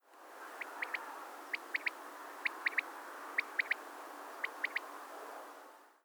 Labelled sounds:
Common Quail (Coturnix coturnix)
- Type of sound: song
- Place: Gmina Osieczna (near Osieczna), leszczyński, Wielkopolskie, Poland
- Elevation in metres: 80
- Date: 2021-08-09 19:10
- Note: Open fields, ME 66, Tascam DR-100 MK III